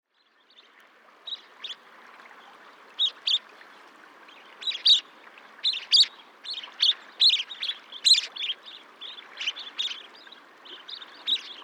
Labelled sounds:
Aleutian Tern (Onychoprion aleuticus)
- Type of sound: call
- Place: Nome, Nome Census Area, Alaska, United States
- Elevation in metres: 0
- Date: 2017-06-05 13:14